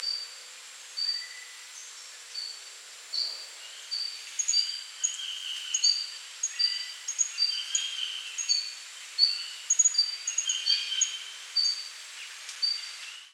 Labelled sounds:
Sakhalin Leaf Warbler (Phylloscopus borealoides)
- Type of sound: call
- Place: Ketam Mangroves, Pulau Ubin, Singapore
- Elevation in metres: 10
- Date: 2021-01-27 11:00
- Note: Bird at the interface of secondary forest and mangrove forest - moving in between the two habitat type